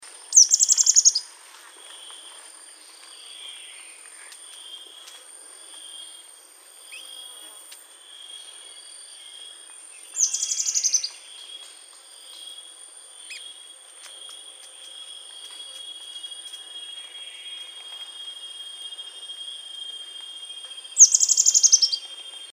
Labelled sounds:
Ornate Stipplethroat (Epinecrophylla ornata)
- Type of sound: song
- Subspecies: hoffmannsi
- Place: Cristalino Jungle Lodge, MT, Brazil
- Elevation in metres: 250
- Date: 2009-10-05 09:50